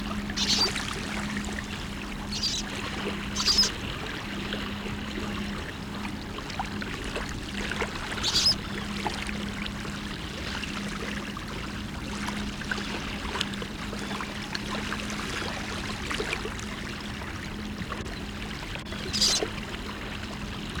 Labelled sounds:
Least Tern (Sternula antillarum)
- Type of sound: flight call
- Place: Chatham, Barnstable County, Massachusetts, United States
- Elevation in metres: 0
- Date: 2001-08-16
- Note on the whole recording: Least tern calls ... not filtered ... parabolic ... downloaded in mono